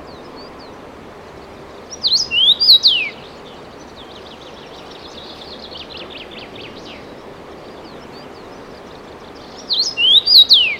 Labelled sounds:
Common Rosefinch (Carpodacus erythrinus)
- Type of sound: song